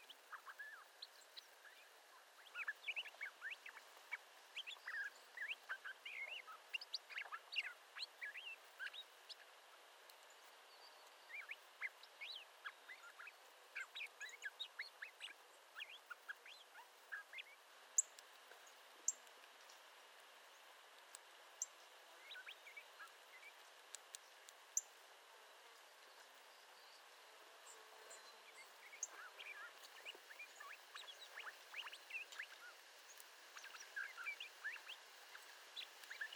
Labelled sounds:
Curve-billed Thrasher (Toxostoma curvirostre)
- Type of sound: whisper song